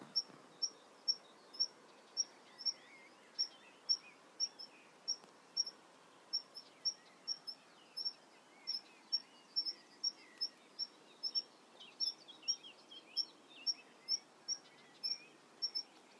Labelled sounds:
Tree Pipit (Anthus trivialis)
- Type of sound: alarm call
- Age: adult
- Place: Ostholstein (near Stockelsdorf), Schleswig-Holstein Curauer Moor Südwest, Germany
- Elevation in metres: 20
- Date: 2019-06-02 09:00
- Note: obviously to close to a breeding place